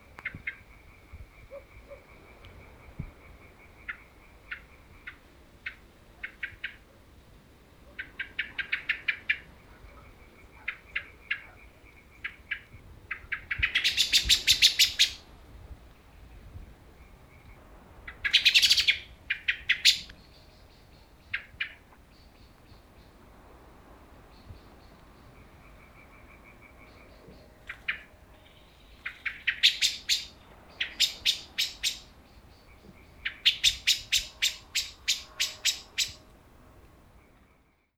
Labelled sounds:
Common Blackbird (Turdus merula)
- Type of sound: alarm call